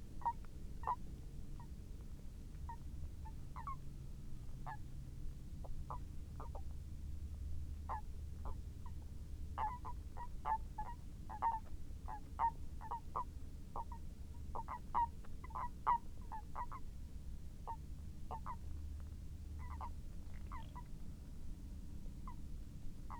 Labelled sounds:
Common Toad (Bufo bufo)
- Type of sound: advertisement call